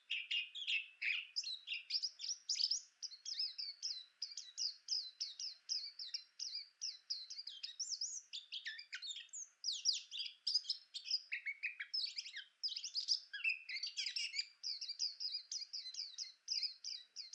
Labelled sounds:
Swinhoe's White-eye (Zosterops simplex)